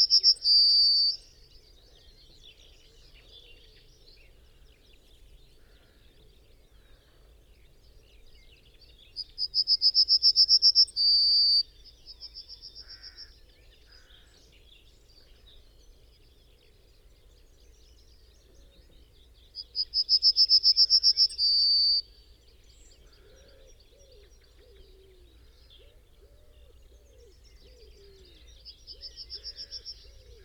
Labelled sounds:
Yellowhammer (Emberiza citrinella)
- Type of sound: song